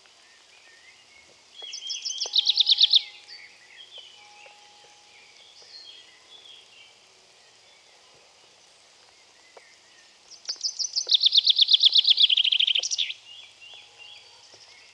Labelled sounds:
Common Chaffinch (Fringilla coelebs)
- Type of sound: song